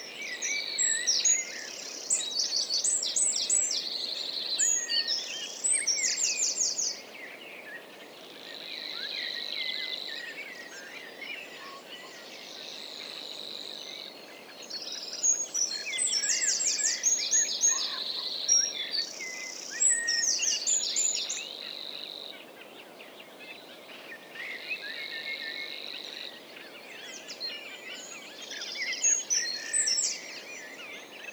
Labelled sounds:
Savi's Warbler (Locustella luscinioides)
- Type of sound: song